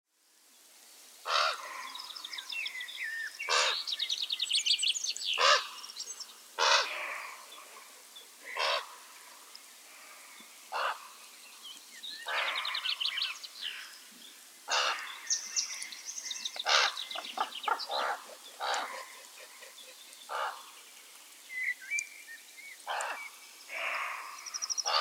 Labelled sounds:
Northern Raven (Corvus corax)
- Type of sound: call
- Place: Lümanda vald, Saaremaa, Estonia
- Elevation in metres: 0
- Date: 2017-06-09 20:25
- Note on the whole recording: Very busy with something. Recorded from webcam Beaver (Kobras), Lümanda vald, Saaremaa, Estonia